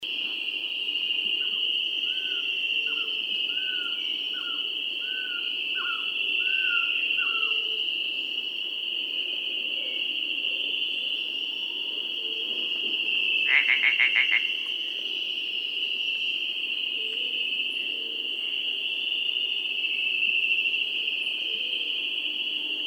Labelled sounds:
White-tipped Quetzal (Pharomachrus fulgidus)
- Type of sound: song
- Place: RNA El Dorado, Sierra de Santa Marta, Magdalena, Colombia
- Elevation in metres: 2000
- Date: 2012-04-14 08:35